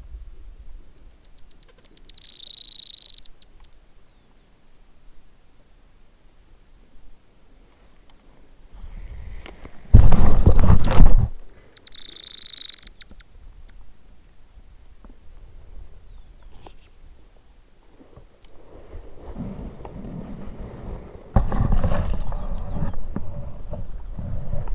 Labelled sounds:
Buff-winged Cinclodes (Cinclodes fuscus)
- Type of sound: call